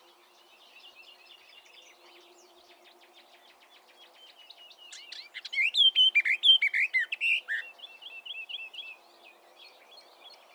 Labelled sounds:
Western Orphean Warbler (Curruca hortensis)
- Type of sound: song